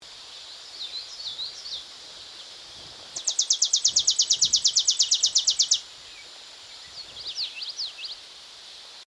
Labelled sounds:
Chipping Sparrow (Spizella passerina)
- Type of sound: song
- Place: Tama (near Burlington), Des Moines, Iowa, United States
- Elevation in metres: 220
- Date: 2017-07-24 09:30
- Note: Preening and singing about 25ft from me in trees in between tall grass prairie and hedgerow